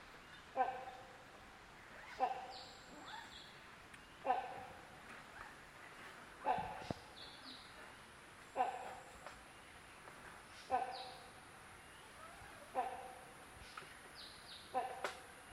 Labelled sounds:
Great Hornbill (Buceros bicornis)
- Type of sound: call
- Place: Kaeng Krachan National Park, Ban Krang, KM 15-18, Phetchaburi, Thailand
- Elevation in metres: 320
- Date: 2015-01-30 16:00